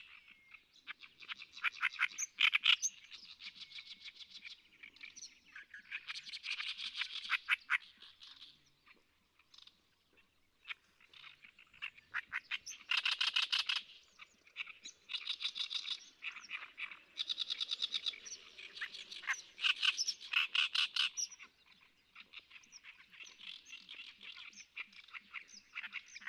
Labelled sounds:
Oriental Reed Warbler (Acrocephalus orientalis)
- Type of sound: song